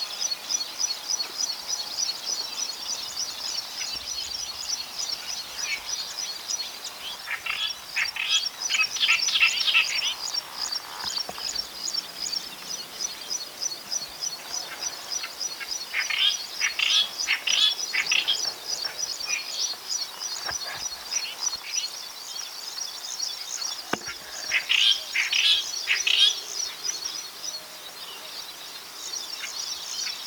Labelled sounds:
Clamorous Reed Warbler (Acrocephalus stentoreus)
- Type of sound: song